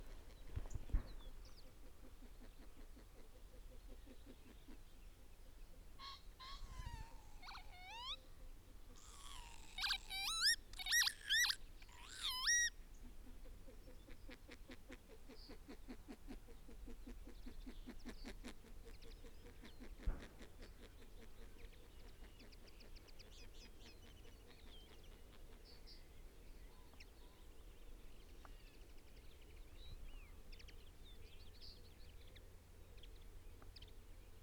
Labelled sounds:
Northern Lapwing (Vanellus vanellus)
- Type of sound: flight call, song, wing beats
- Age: adult
- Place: Ryedale District (near West Lutton), North Yorkshire, England, United Kingdom
- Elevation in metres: 100
- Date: 2021-06-03 07:20
- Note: Lapwing song ... dpa 4060s in parabolic to MixPre3 ... not edited ... background noise